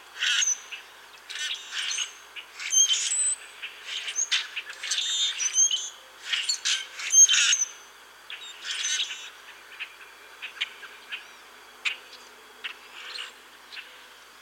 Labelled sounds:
Common Grackle (Quiscalus quiscula)